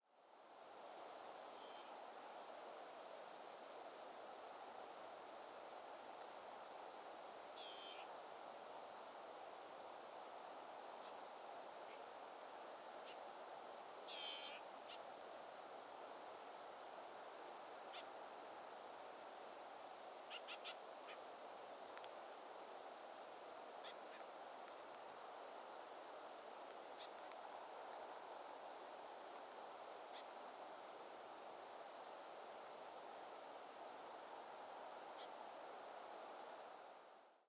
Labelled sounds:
Trumpeter Finch (Bucanetes githagineus)
- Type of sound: nocturnal flight call
- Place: Sukaity, Karmana tumani, Navoiy viloyati, Uzbekistan
- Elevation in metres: 320
- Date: 2021-05-12 04:01